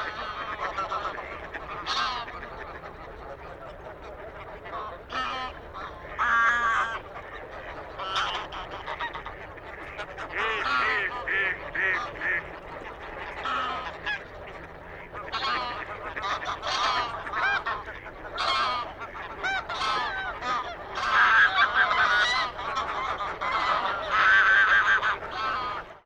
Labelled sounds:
Greylag Goose (Anser anser)
- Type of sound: call